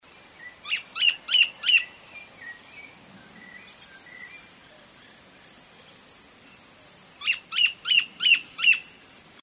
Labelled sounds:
Orange-breasted Thornbird (Phacellodomus ferrugineigula)
- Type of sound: call
- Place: Jarinu, São Paulo, Brazil
- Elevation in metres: 800
- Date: 2014-12-08 16:00